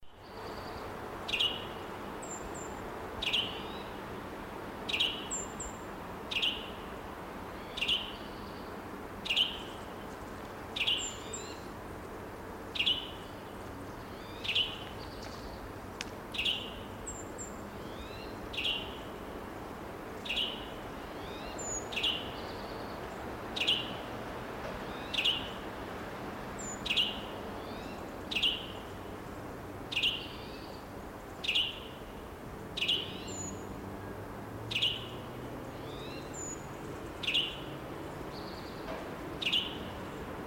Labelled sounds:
Western Tanager (Piranga ludoviciana)
- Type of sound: call
- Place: Vancouver Island (near Oliver Woods Centre Pond), Nanaimo, British Columbia, Canada
- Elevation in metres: 130
- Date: 2019-07-16 14:54
- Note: Recording unedited. We heard this call and stopped to record it. As we moved under the tree canopy the sound moved but we never say the caller clearly (light levels were low). Other recordings indicated a Western Tanager call (a male had been seen recently a few days earlier but was not recorded in eBird)